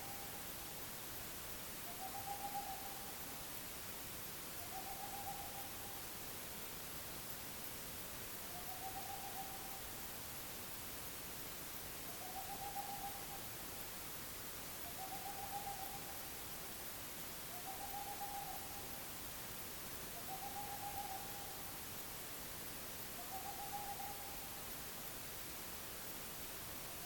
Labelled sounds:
Boreal Owl (Aegolius funereus)